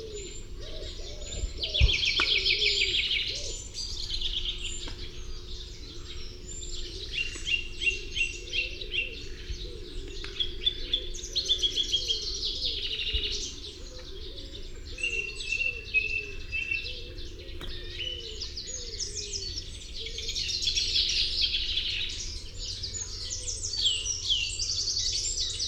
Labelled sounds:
Song Thrush (Turdus philomelos)
- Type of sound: song